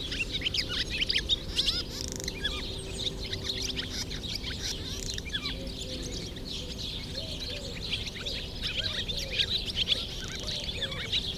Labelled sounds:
Barn Swallow (Hirundo rustica)